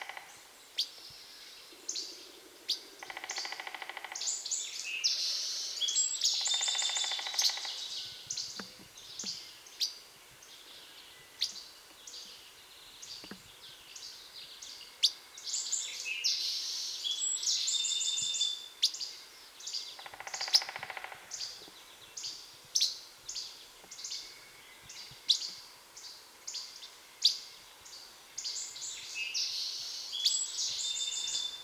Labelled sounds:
Least Flycatcher (Empidonax minimus)